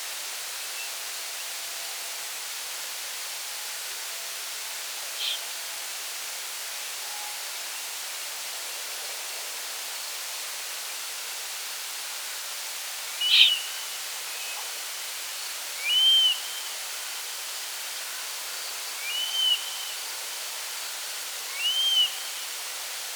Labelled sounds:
Eurasian Stone-curlew (Burhinus oedicnemus)